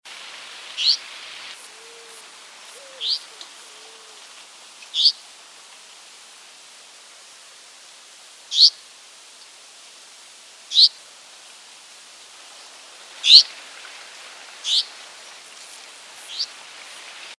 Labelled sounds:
White-winged Swallow (Tachycineta albiventer)
- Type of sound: flight call
- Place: Rio Sucuriú, Três Lagoas, Mato Grosso do Sul, Brazil
- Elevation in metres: 290
- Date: 2019-07-22 10:47
- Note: DCB 763-15c